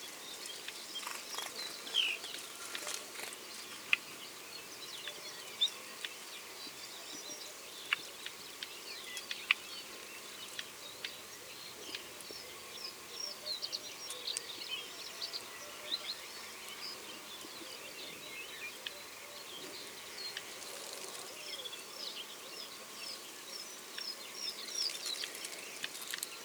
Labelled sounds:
Bluethroat (Luscinia svecica)